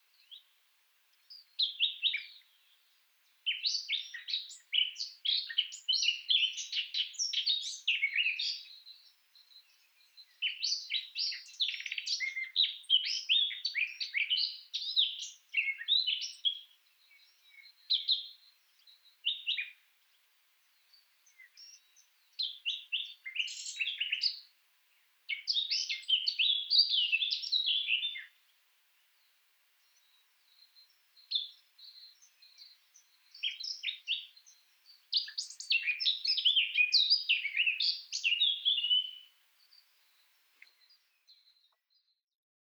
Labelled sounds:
Garden Warbler (Sylvia borin)
- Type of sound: song